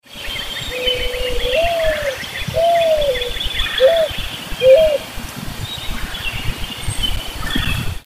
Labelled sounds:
Mourning Dove (Zenaida macroura)
- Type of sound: song
- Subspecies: carolinensis
- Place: Decatur, Atlanta, Georgia, United States
- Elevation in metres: 300
- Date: 2010-05-23 07:30